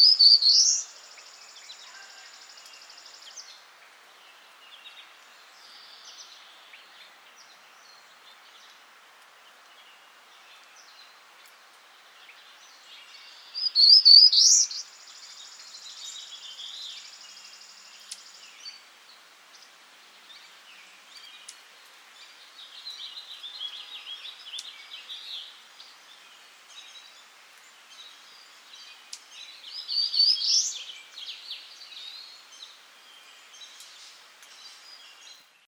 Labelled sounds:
Black-throated Blue Warbler (Setophaga caerulescens)